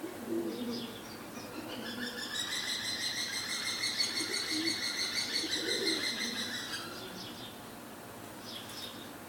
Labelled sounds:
Common Kestrel (Falco tinnunculus)
- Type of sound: call
- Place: Córdoba, Córdoba, Andalucía, Spain
- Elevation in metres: 130
- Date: 2022-04-08